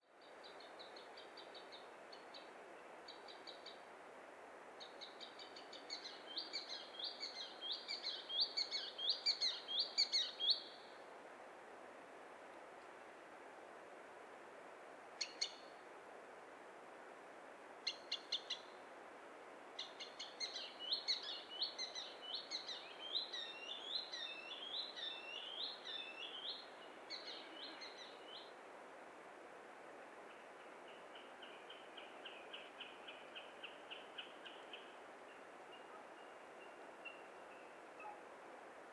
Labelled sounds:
Green Sandpiper (Tringa ochropus)
- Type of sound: call, song
- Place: Umeå stad, Västerbottens län, Sweden
- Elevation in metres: 10
- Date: 2018-05-10 22:00